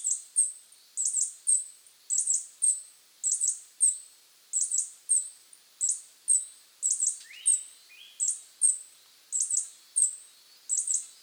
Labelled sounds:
Great-billed Hermit (Phaethornis malaris)